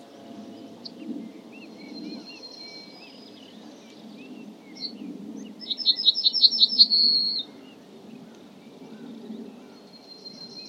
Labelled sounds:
Yellowhammer (Emberiza citrinella)